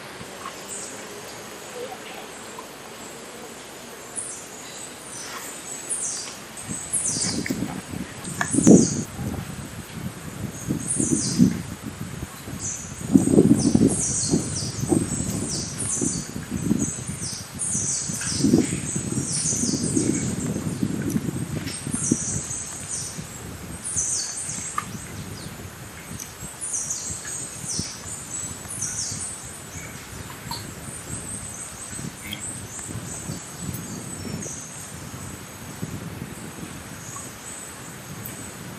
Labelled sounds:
Bicolored Conebill (Conirostrum bicolor)
- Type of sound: song
- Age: adult
- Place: Pontal da Barra, Maceió, Alagoas, Brazil
- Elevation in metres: 0
- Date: 2022-01-08 9:28